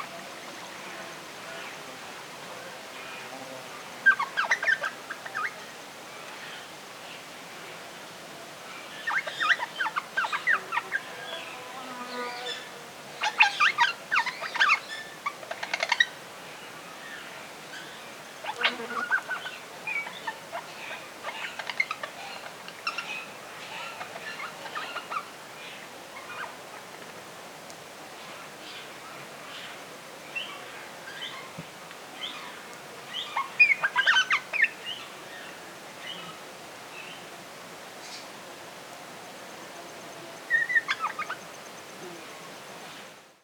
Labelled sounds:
Pale-headed Rosella (Platycercus adscitus)
- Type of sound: song